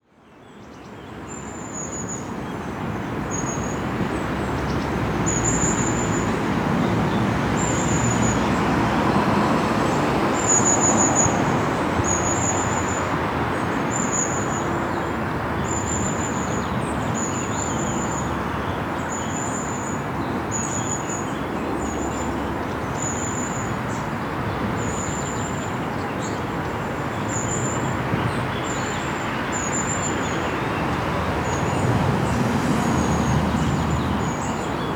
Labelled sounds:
Long-tailed Tit (Aegithalos caudatus)
- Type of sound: call
- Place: Greater Bilbao (near Getxo), Bizkaia, Euskadi, Spain
- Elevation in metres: 10
- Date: 2018-07-07 12:00
- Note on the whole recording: Group feeding on a tree. Some traffic noise, the worst filtered with a 18 dB/oct HPF on 200 Hz. Sound Devices MixPre 3, AKG C300B/CK98 microphone in a Rode Blimp